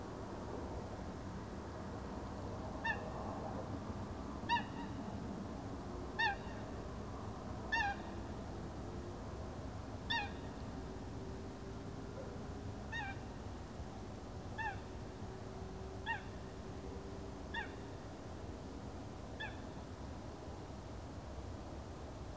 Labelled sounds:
Eurasian Coot (Fulica atra)
- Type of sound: call, flight call, nocturnal flight call
- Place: Arrondissement de la Rochelle (near Saint-Xandre), Charente-Maritime, Nouvelle-Aquitaine, France
- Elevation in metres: 20
- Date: 2023-12-15 22:47